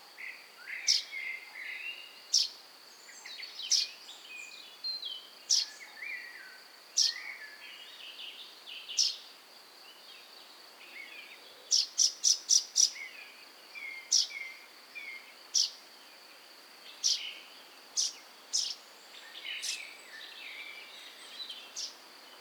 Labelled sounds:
Common Chaffinch (Fringilla coelebs)
- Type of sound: begging call